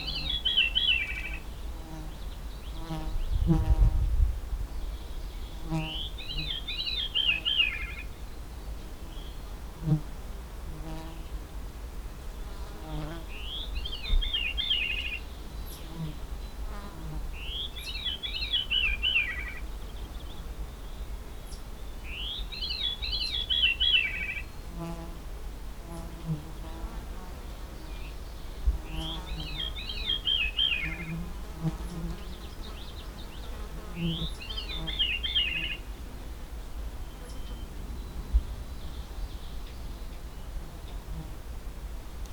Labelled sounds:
Veery (Catharus fuscescens)